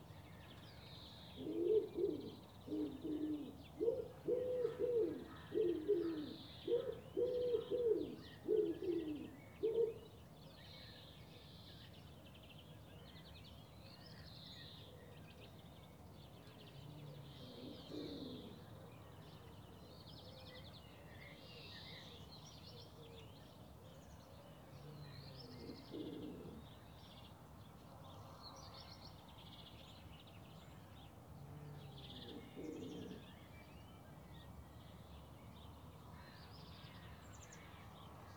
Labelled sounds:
Common Wood Pigeon (Columba palumbus)